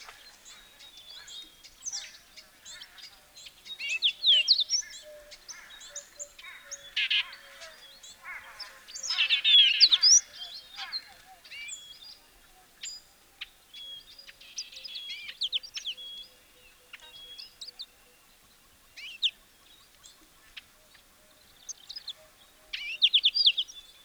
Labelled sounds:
Salvadori's Seedeater (Crithagra xantholaema)
- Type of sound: song